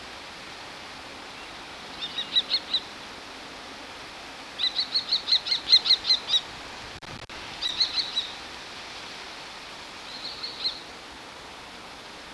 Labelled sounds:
Common Kestrel (Falco tinnunculus)
- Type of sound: call